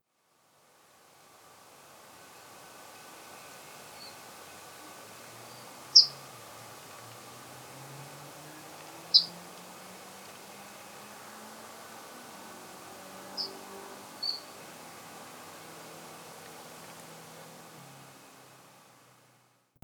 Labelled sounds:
Ortolan Bunting (Emberiza hortulana)
- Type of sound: flight call
- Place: Arnhem, Arnhem, Gelderland, Netherlands
- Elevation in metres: 10
- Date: 2018-09-06 00:35